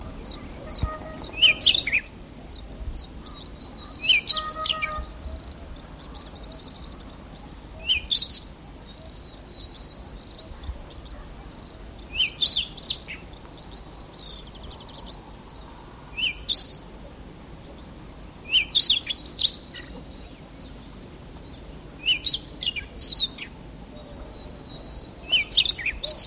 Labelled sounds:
Chinese Rubythroat (Calliope tschebaiewi)
- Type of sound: song
- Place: Qinghai, just outside of Xining, Lao Yi Shan, China
- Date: 2005-06-22
- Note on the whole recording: Previously published on AVoCet as AV5235. Certainty: 100%. ID determined by: seen. GPS: GeoHack